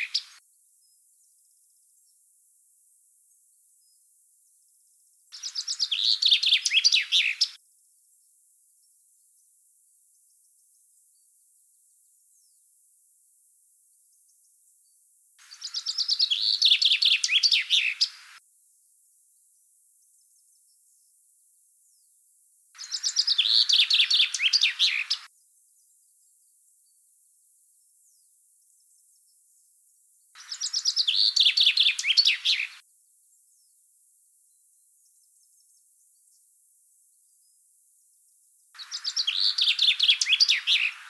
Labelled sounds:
Common Chaffinch (Fringilla coelebs)
- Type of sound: song